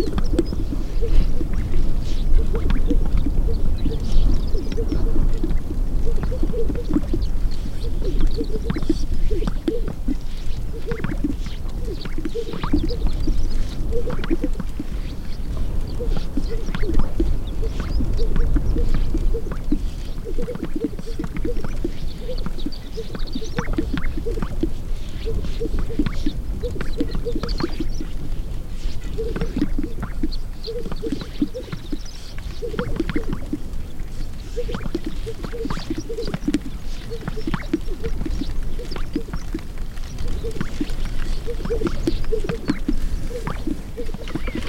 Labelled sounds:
Sage Grouse (Centrocercus urophasianus)